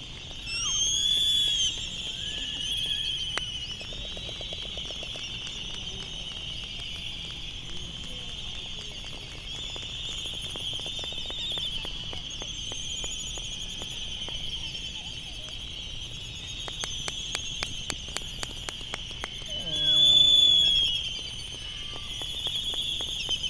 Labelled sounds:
Laysan Albatross (Phoebastria immutabilis)